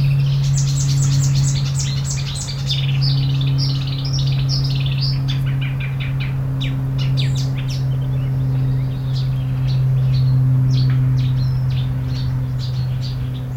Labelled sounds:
Marsh Warbler (Acrocephalus palustris)
- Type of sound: song